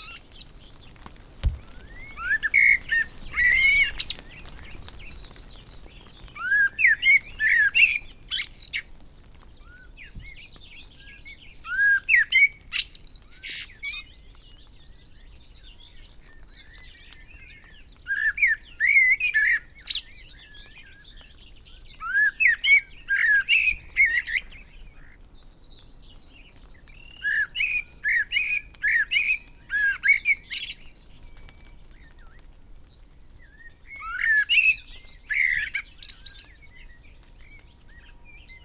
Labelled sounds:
Common Blackbird (Turdus merula)
- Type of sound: song